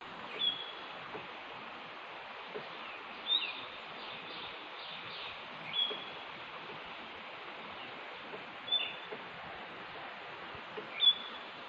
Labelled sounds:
Kenrick's Starling (Poeoptera kenricki)
- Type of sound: call
- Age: adult
- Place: Napuru waterfalls Arusha, Tanzania
- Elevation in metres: 1800
- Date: 2022-01-08 10:45